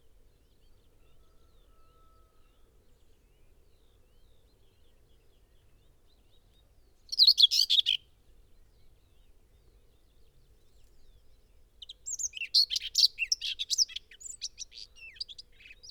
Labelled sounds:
Common Whitethroat (Curruca communis)
- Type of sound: song